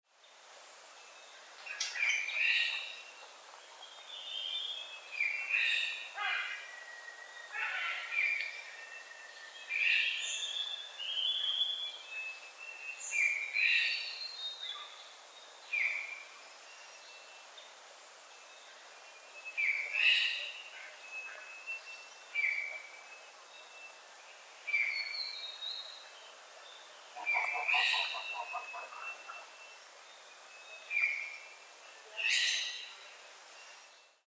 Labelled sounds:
Blue-throated Roller (Eurystomus gularis)
- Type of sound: call
- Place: Budongo Forest, Uganda
- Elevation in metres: 1100
- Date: 2015-03-14 09:18